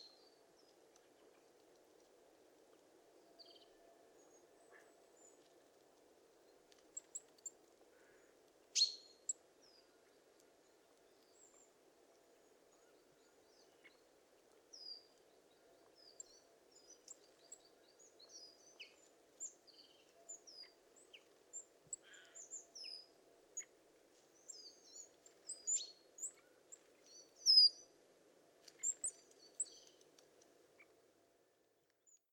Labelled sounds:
Coal Tit (Periparus ater)
- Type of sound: call